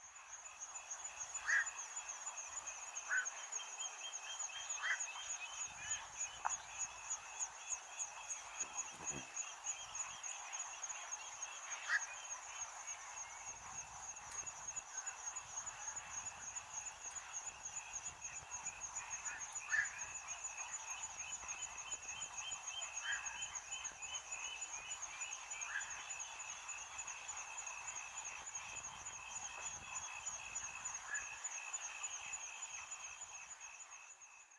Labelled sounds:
Black-crowned Night Heron (Nycticorax nycticorax)
- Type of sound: flight call
- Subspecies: nycticorax
- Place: Simal, Fatick, Senegal
- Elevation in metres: 5
- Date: 2016-01-01 19:30
- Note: Flying over at dusk. Background noise is from Cattle Egrets at night roost